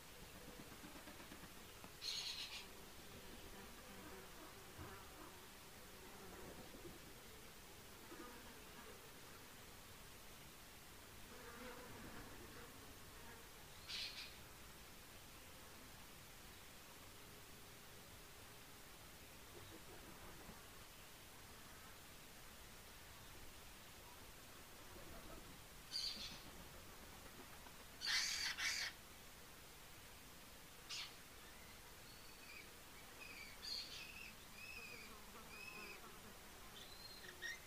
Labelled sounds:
Lesser Kestrel (Falco naumanni)